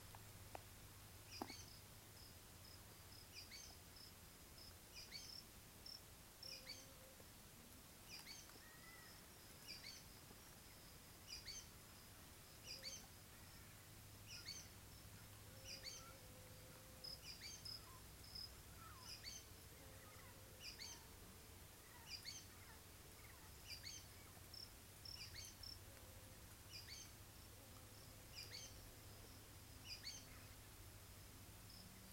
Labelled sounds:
Sooty-fronted Spinetail (Synallaxis frontalis)
- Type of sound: song
- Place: Parque Nacional Teniente Enciso, Boqueron, Paraguay
- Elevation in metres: 255
- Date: 2012-06-01 08:18
- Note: Distance to mic. 10m. Natural song of presumed male (presumed female sexed by behaviour seen immediately after recording)